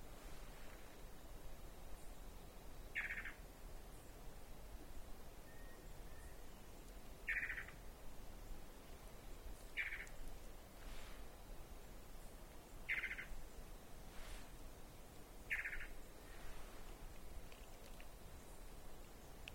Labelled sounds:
Bicolored Antvireo (Dysithamnus occidentalis)
- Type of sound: call